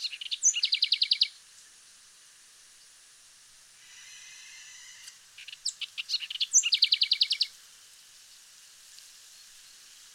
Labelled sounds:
House Wren (Troglodytes aedon)
- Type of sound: song